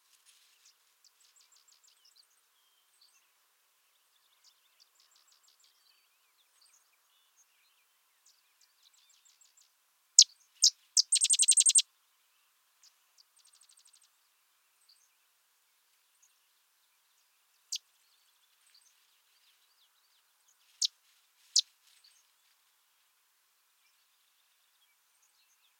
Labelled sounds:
Sedge Wren (Cistothorus stellaris)